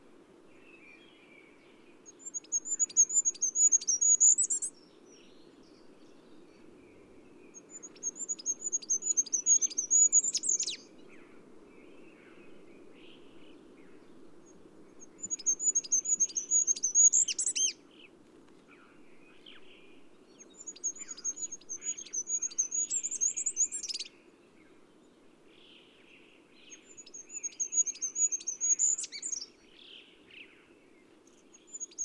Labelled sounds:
Goldcrest (Regulus regulus)
- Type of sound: song
- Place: Larra-Belagua, Navarra, Navarra, Spain
- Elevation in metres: 1700
- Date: 2012-04-02 09:00